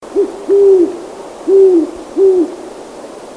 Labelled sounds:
Great Horned Owl (Bubo virginianus)
- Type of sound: call
- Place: Prescott National Forest (near Prescott), Yavapai, Arizona, United States
- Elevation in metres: 1700
- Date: 2014-03-29 18:00
- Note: Calling from Ponderosa forest